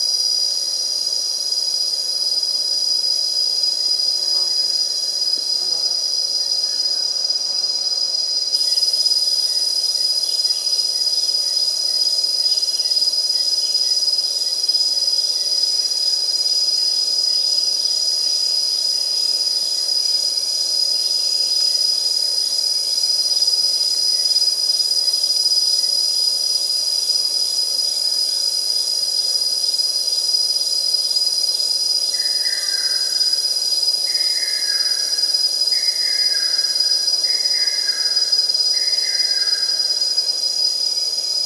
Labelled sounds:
Red-chested Cuckoo (Cuculus solitarius)
- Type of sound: call